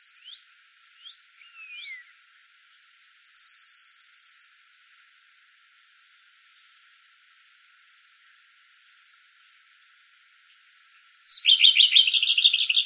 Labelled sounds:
Common Redstart (Phoenicurus phoenicurus)